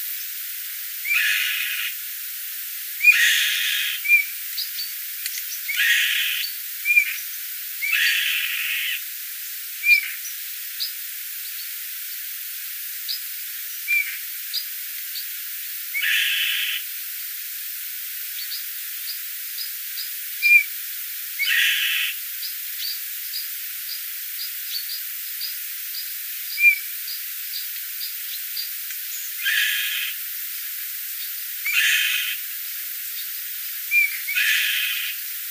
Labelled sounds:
Black-winged Kite (Elanus caeruleus)
- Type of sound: alarm call, call
- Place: Uzein, Pyrénées-Atlantiques, Aquitaine, France
- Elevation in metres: 180
- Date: 2014-09-13 11:00
- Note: 2 birds near their nest